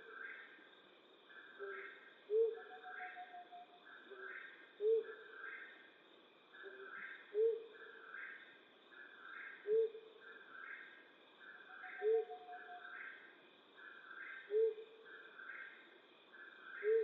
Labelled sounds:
Flammulated Owl (Psiloscops flammeolus)
- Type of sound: song